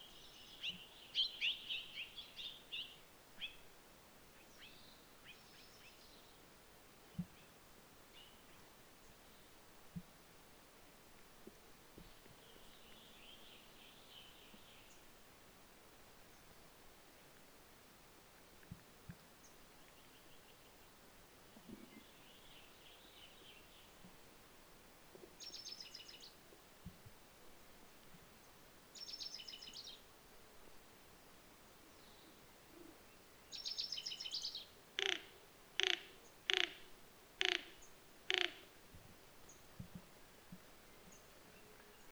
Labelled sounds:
Greater Roadrunner (Geococcyx californianus)
- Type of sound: bill rattle (rapid series)